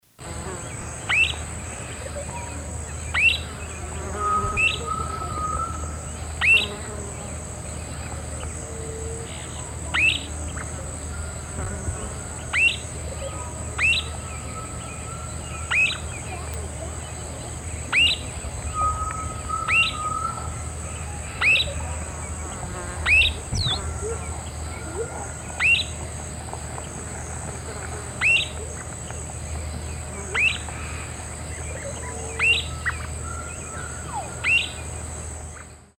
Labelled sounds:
Mottle-backed Elaenia (Elaenia gigas)
- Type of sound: calls
- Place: Orellana: river island at Añangu, Ecuador
- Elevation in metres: 220
- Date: 1995-12-14 11:40